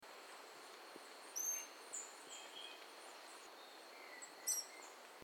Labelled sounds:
White-tailed Tyrannulet (Mecocerculus poecilocercus)
- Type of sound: call
- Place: Oxapampa, Pasco Region, Peru
- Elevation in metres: 2100
- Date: 2013-09-24 10:58
- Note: Hey! More difficult and confusing: thought I saw White-tailed Tyrannulet but both calls differ from each other. Thanks for your input! Herman